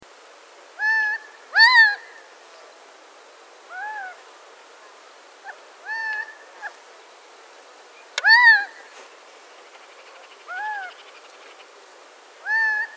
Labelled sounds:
Gambel's Quail (Callipepla gambelii)
- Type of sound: song
- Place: McElmo Creek, Montezuma Co., Colorado, United States
- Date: 2007-05-28 13:00